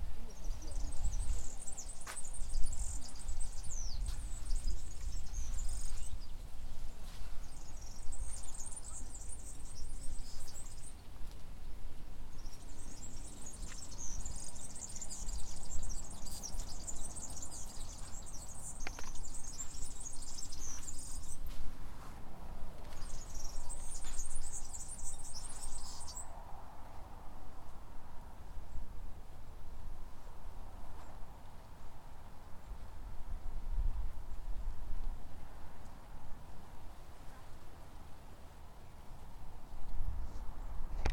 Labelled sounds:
European Serin (Serinus serinus)
- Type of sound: song